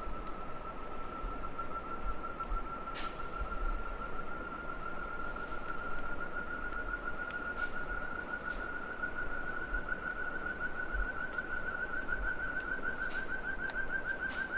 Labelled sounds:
Barred Antthrush (Chamaeza mollissima)
- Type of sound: song